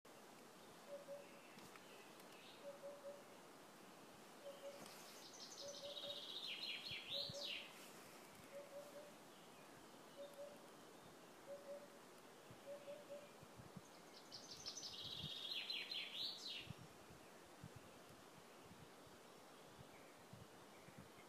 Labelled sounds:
Eurasian Hoopoe (Upupa epops)
- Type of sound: song
- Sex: male
- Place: NP Podyjí, Horní Břečkov, Znojmo District, South Moravian Region, Czech Republic
- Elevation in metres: 400
- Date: 2016-05-11 10:00